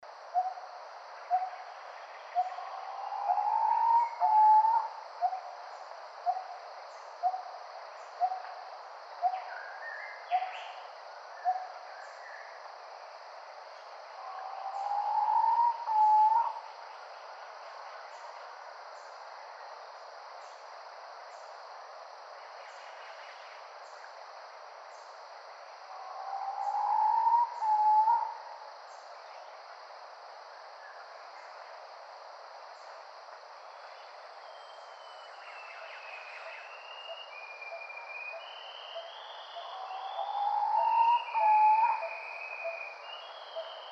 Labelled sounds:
Philippine Pitta (Erythropitta erythrogaster)
- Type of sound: song
- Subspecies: erythrogaster
- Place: Nug-As Forest, Alcoy, Cebu, Central Visayas, Philippines
- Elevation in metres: 750
- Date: 2020-03-03 08:20